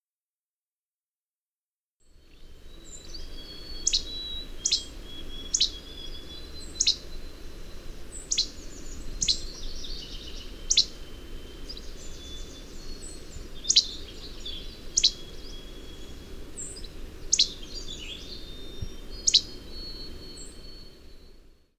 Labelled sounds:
Least Flycatcher (Empidonax minimus)
- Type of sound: song
- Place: Fort George Canyon (near Prince George), Fraser-Fort George, British Columbia, Canada
- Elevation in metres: 800
- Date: 2017-05-26 09:30
- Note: Recording made on the edge of a logging cut. The bird was high in an aspen / poplar ~8m away